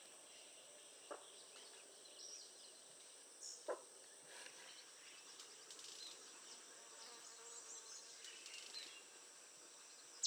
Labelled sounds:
American Yellow Warbler (Setophaga aestiva)
- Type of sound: song